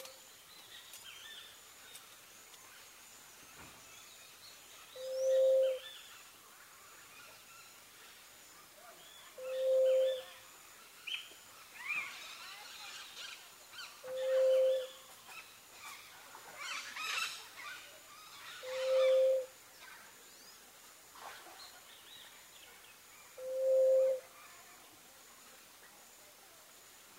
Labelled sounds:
Grey-fronted Dove (Leptotila rufaxilla)
- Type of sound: song